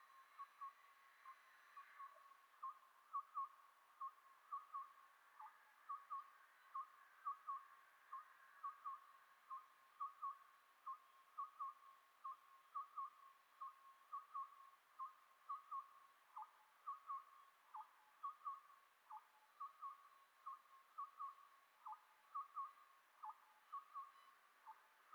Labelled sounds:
Oriental Scops Owl (Otus sunia)
- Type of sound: song